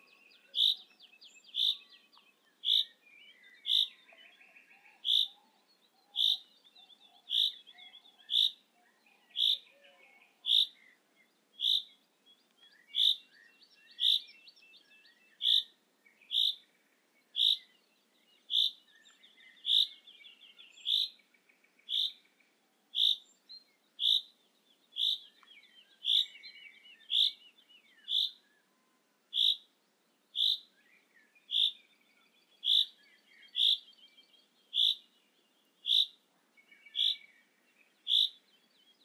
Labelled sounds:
Common Chaffinch (Fringilla coelebs)
- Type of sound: call
- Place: Oder-Spree (near Tauche), Brandenburg, Germany
- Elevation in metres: 70
- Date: 2020-05-09 06:21